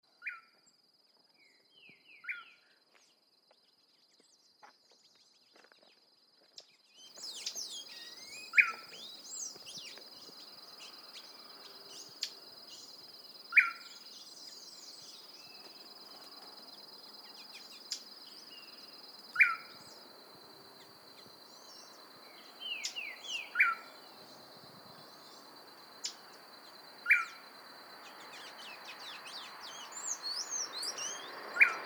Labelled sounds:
Buff-breasted Wren (Cantorchilus leucotis)
- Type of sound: call
- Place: Alto Paraiso, Goias, Brazil
- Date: 2013-09-17 7:56